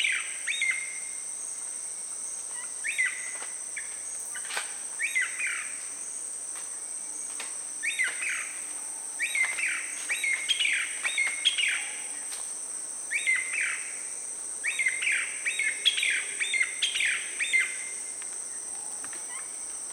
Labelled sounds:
Black Nunbird (Monasa atra)
- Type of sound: song